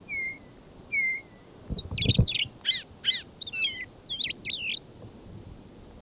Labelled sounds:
Western Meadowlark (Sturnella neglecta)
- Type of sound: flight song, song
- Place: Cut Bank, Glacier County, Montana, United States
- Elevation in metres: 1100
- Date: 2016-05-24 17:16